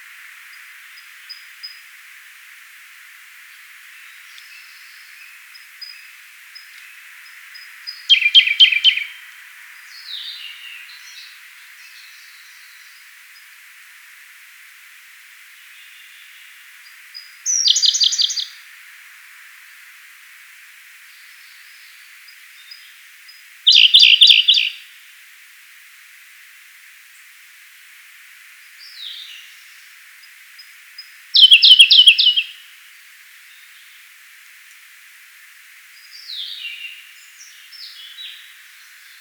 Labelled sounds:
Siberian Blue Robin (Larvivora cyane)
- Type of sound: song